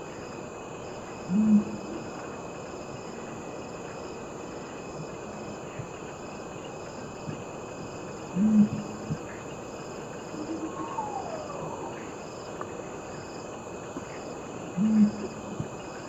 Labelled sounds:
Pel's Fishing Owl (Scotopelia peli)
- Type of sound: song